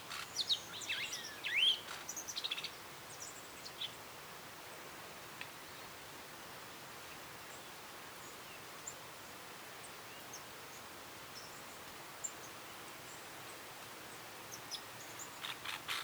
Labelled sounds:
Lark Sparrow (Chondestes grammacus)
- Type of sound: song